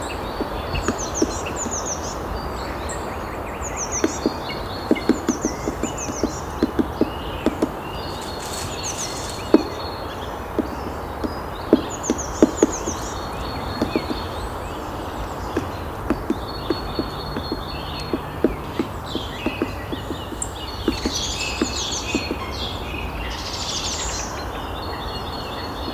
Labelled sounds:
Great Spotted Woodpecker (Dendrocopos major)
- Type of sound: hacken nach nahrung
- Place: Kreuzlingen, Kreuzlingen, Thurgau, Switzerland
- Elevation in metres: 550
- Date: 2021-02-25 17:17